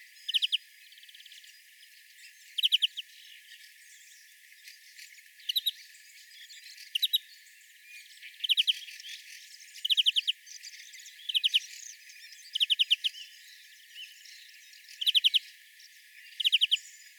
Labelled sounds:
European Greenfinch (Chloris chloris)
- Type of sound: call